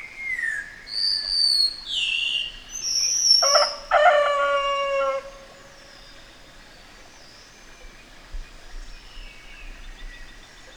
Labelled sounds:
Taiwan Whistling Thrush (Myophonus insularis)
- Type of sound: song